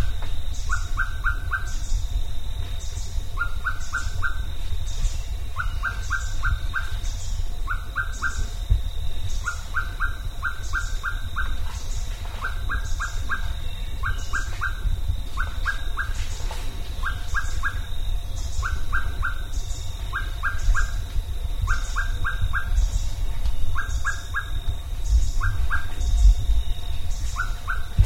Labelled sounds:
Blackish Tapaculo (Scytalopus latrans)
- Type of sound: song